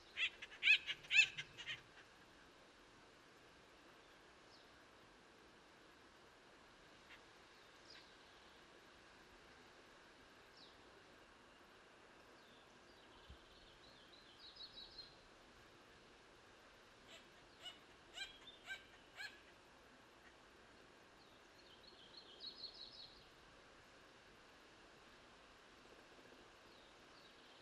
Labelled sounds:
Acorn Woodpecker (Melanerpes formicivorus)